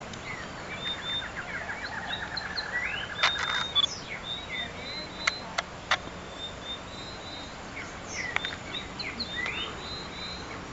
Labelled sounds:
Trinidad Euphonia (Euphonia trinitatis)
- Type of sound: song
- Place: Bachaquero, Venezuela
- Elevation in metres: 10
- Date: 2011-03-14